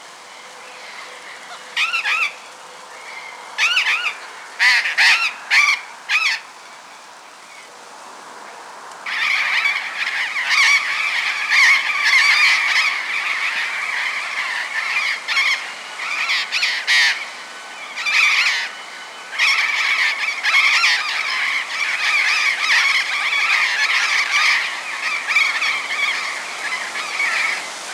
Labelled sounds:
Burrowing Parrot (Cyanoliseus patagonus)